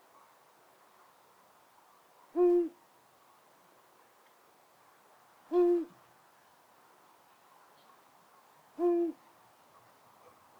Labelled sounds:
Long-eared Owl (Asio otus)
- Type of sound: call